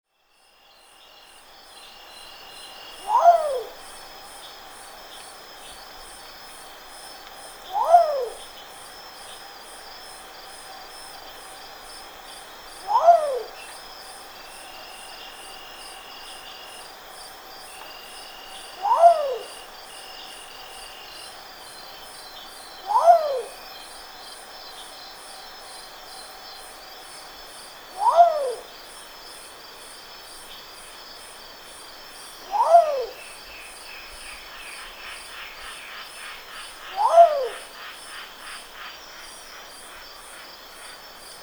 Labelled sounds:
Long-tailed Potoo (Nyctibius aethereus)
- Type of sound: canto
- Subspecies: aethereus
- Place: RPPN Serra Bonita, Brazil
- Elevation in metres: 865
- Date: 2019-10-15 20:15